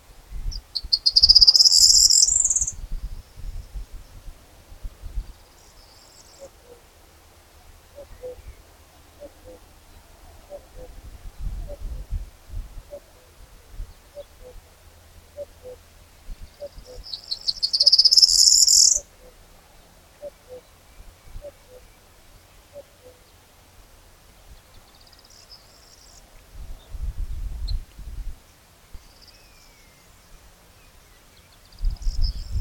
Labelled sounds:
Corn Bunting (Emberiza calandra)
- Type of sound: song